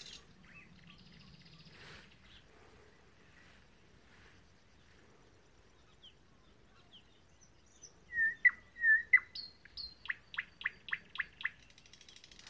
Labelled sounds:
Thrush Nightingale (Luscinia luscinia)
- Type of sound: song